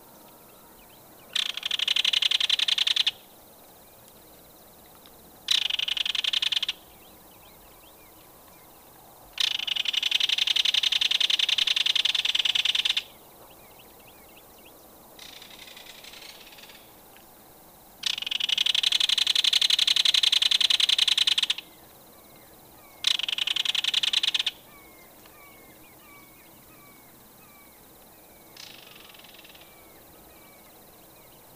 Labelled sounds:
Belted Kingfisher (Megaceryle alcyon)